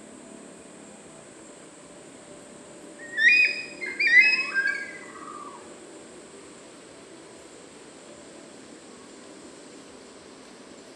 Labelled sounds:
Dusky Megapode (Megapodius freycinet)
- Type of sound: song